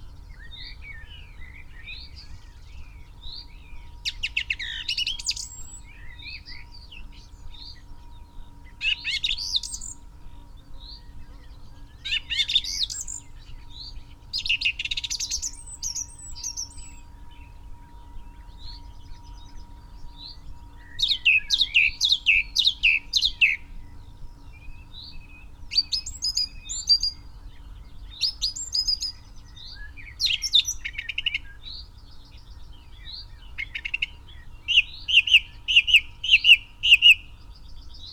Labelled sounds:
Song Thrush (Turdus philomelos)
- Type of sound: song